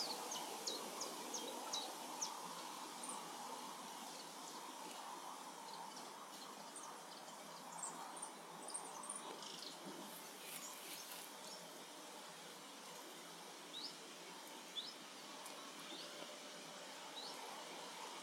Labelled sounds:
Common Chiffchaff (Phylloscopus collybita)